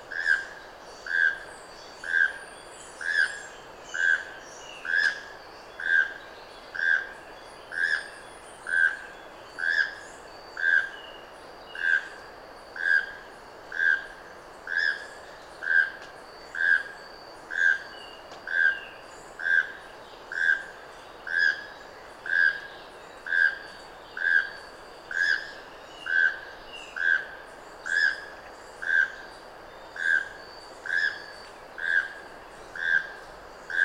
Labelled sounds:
Choco Toucan (Ramphastos brevis)
- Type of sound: song